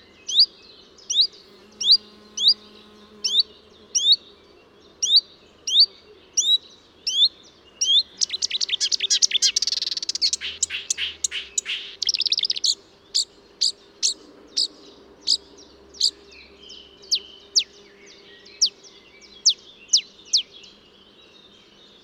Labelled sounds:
Marsh Warbler (Acrocephalus palustris)
- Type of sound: song